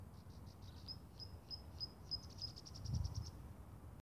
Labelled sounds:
Karoo Prinia (Prinia maculosa)
- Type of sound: call, song
- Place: Cavalli Wine and Stud Farm, Western Cape, South Africa
- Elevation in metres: 130
- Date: 2016-01-27 09:00